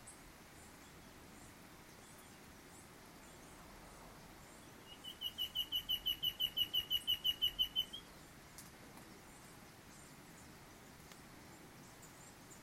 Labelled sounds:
Rufous-breasted Antpitta (Grallaricula leymebambae)
- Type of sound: song